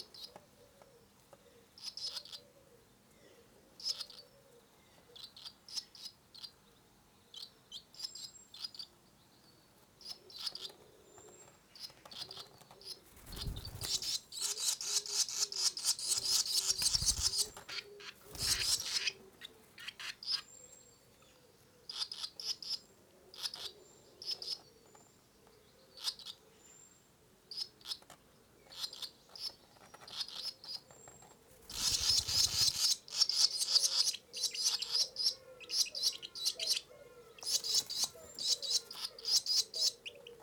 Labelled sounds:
Barn Swallow (Hirundo rustica)